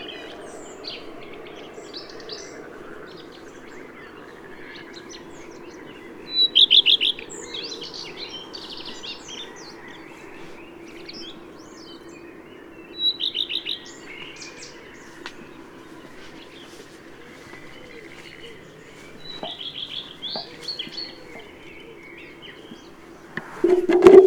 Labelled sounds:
Common Redstart (Phoenicurus phoenicurus)
- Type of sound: song